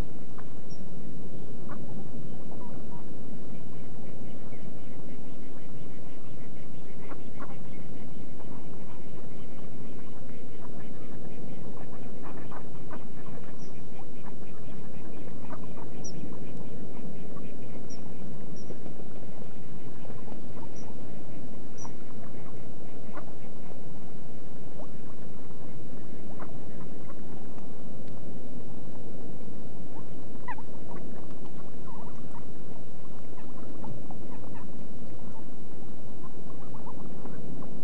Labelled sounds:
Common Kingfisher (Alcedo atthis)
- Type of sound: flight call
- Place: Carne, Wexford, County Wexford, Ireland
- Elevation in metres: 0
- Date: 2022-08-24 07:54